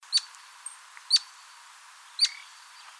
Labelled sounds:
Giant Hummingbird (Patagona gigas)
- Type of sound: call
- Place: Quillacollo, Cochabamba, Bolivia
- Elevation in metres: 3700
- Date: 2015-05-07 08:30